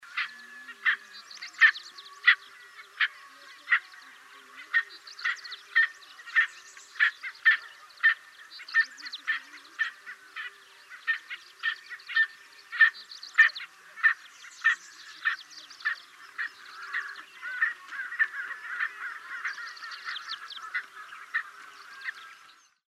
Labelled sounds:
Erckel's Spurfowl (Pternistis erckelii)
- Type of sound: call
- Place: Jemma Valley, Ethiopia
- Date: 2015-12-02 7:30